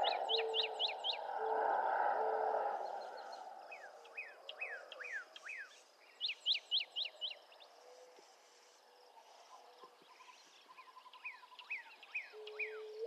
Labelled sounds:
Pyrrhuloxia (Cardinalis sinuatus)
- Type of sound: song